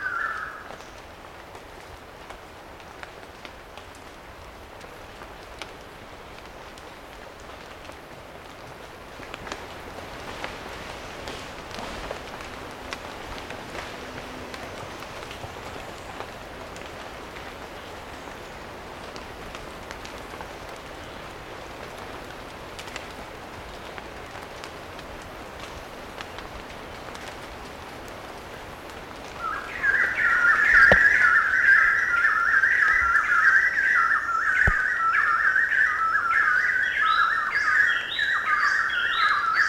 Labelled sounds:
Chestnut Wood Quail (Odontophorus hyperythrus)